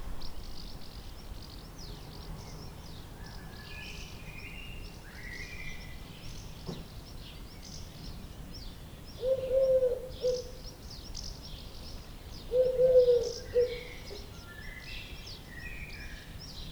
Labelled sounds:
Eurasian Collared Dove (Streptopelia decaocto)